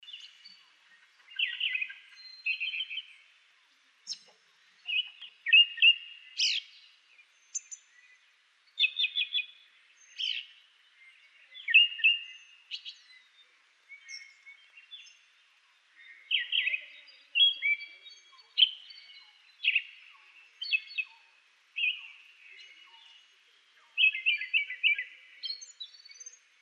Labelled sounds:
Black Thrush (Turdus infuscatus)
- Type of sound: song
- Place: Campamento El Triunfo, Chiapas, Mexico
- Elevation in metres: 1900
- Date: 2015-03-23 06:13